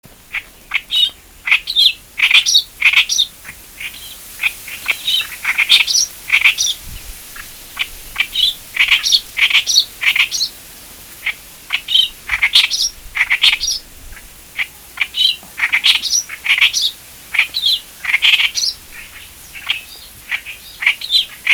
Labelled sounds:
Clamorous Reed Warbler (Acrocephalus stentoreus)
- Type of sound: song
- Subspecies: brunnescens
- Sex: male
- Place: Kogon, Kagan District, Bukhara Province, Uzbekistan
- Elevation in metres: 240
- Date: 2014-05-07 15:00